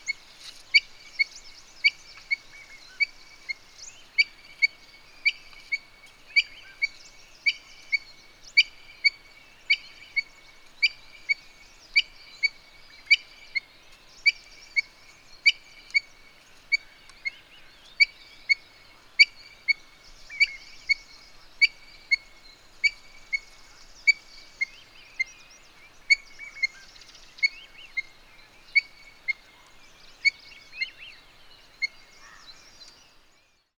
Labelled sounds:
Himalayan Monal (Lophophorus impejanus)
- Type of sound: call